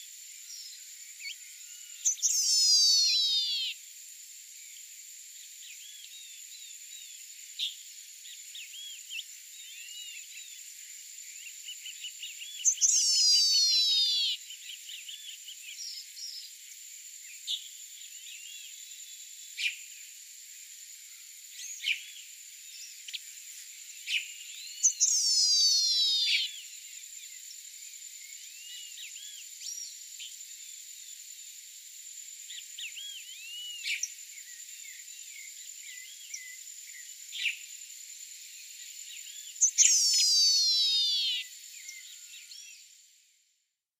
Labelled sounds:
Yellowish Pipit (Anthus lutescens)
- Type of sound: song
- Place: Reserva Ecológica de Guapi Açu (REGUA), RJ, Brazil
- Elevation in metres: 30
- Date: 2015-10-23 10:30